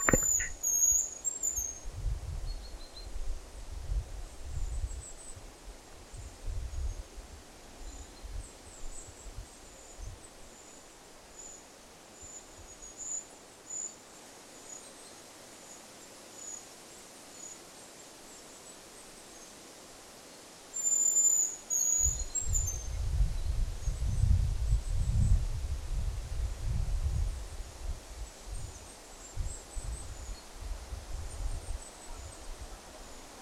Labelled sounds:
Hazel Grouse (Tetrastes bonasia)
- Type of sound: song
- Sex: male
- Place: near Domzerytzy, Berezinsky Biosphere Reserve, Belarus
- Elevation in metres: 0
- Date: 2015-09-28 11:00
- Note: Young forest, spruce and birch. Male sitting on a tree